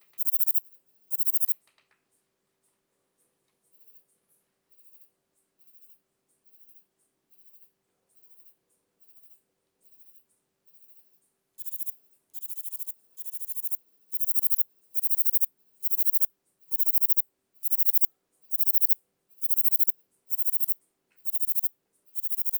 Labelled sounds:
Platycleis intermedia
- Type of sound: calling song
- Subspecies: microniseos
- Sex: male
- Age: adult
- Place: Rhodos, coastal area 2km S of Charaki, 2007-06-03 loc1, Greece
- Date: 2007-06-09 02:28
- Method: studio recording
- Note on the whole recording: coll.LW